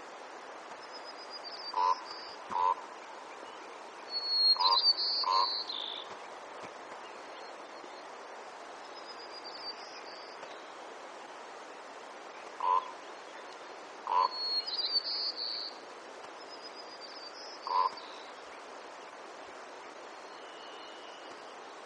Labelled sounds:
Northern Raven (Corvus corax)
- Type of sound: call